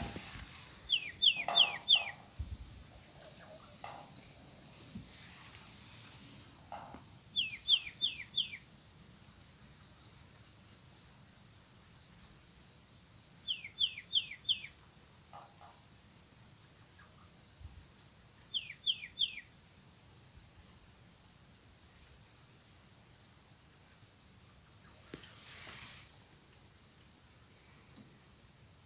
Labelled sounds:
Broad-billed Flycatcher (Myiagra ruficollis)
- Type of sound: song